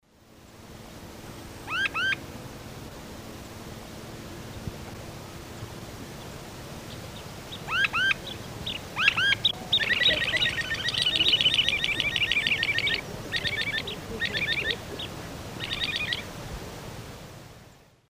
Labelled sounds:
Pied Plover (Hoploxypterus cayanus)
- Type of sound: call, song, call from ground, song in flight
- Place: Loreto/Ucayali: Río Ucayali, ca. 60 km N of Pucallpa, Peru
- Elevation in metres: 150